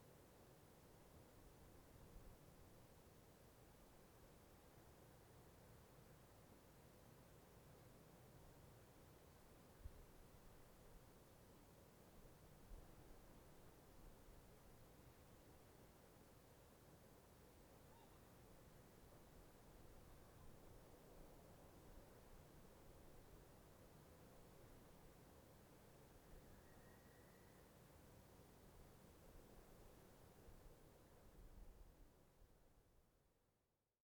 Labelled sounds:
Western Barn Owl (Tyto alba)
- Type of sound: call